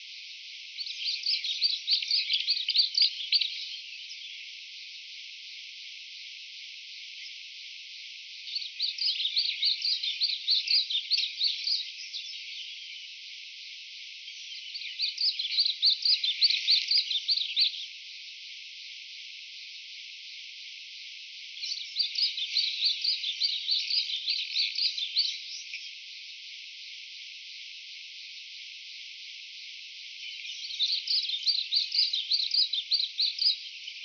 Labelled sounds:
Red-faced Crombec (Sylvietta whytii)
- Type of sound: song
- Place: Karatu, Arusha Region, Tanzania
- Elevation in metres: 1500
- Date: 2018-06-10 08:00
- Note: In the garden of Bashay Rift Lodge. ID certainty 90%